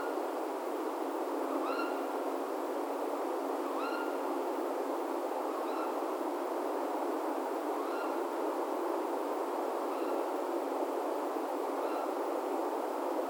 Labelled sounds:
Tawny Owl (Strix aluco)
- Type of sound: call